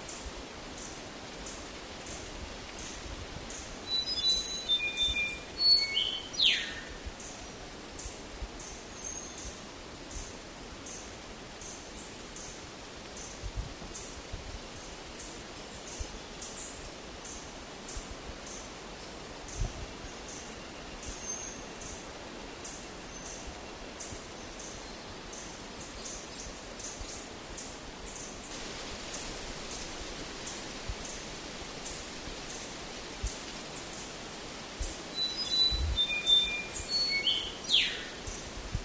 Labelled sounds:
Slate-colored Solitaire (Myadestes unicolor)
- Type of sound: song